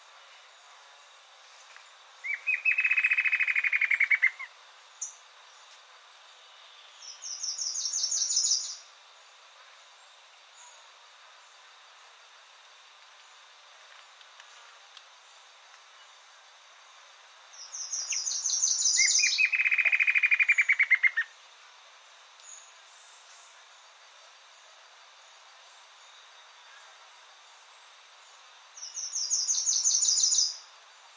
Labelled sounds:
Ash-throated Antwren (Herpsilochmus parkeri)
- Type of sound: song
- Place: Quebrada Mishquiyacu, Moyobamba, San Martin, Peru
- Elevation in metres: 1600
- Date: 2015-06-25 10:00
- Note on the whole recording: pair first responded to playback with calls and eventually began to sing